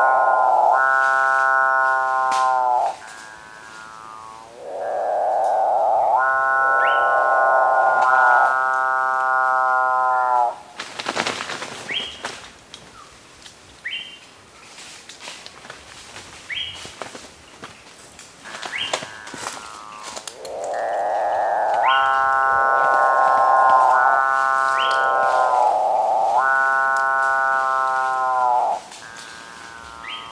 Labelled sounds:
Capuchinbird (Perissocephalus tricolor)
- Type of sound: song